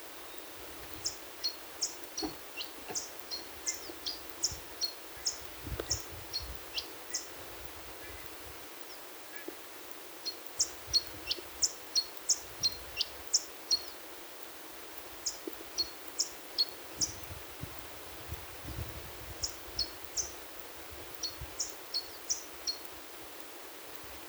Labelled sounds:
White-vented Violetear (Colibri serrirostris)
- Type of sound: song
- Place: Baependi, State of Minas Gerais, Brazil
- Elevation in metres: 900
- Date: 2022-07-28 11:35